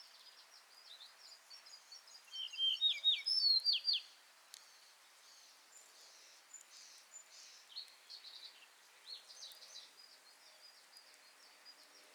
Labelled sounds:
Bluethroat (Luscinia svecica)
- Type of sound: song